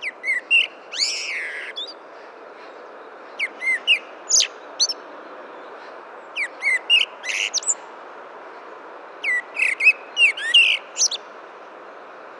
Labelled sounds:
Common Blackbird (Turdus merula)
- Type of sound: song